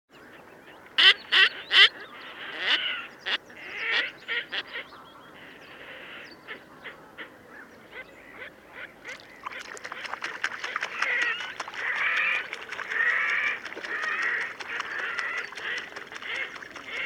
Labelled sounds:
Red-necked Grebe (Podiceps grisegena)
- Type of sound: song
- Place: Hornborgarsjön, Västergötland, Sweden
- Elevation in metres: 120
- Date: 2011-04-30 08:55